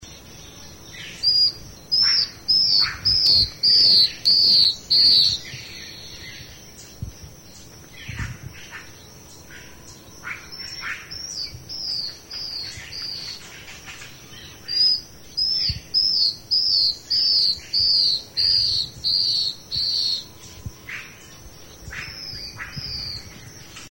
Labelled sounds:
Scaled Antbird (Drymophila squamata)
- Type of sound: song
- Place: Bairro do Guaraú, Peruíbe, São Paulo State, Brazil
- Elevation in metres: 15
- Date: 2007-01-17 10:00